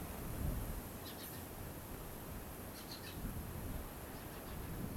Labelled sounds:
Fieldfare (Turdus pilaris)
- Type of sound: nocturnal flight call
- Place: Arrondissement de Guingamp (near Tréméven), Côtes-d'Armor, Bretagne, France
- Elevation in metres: 60
- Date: 2022-04-07 03:00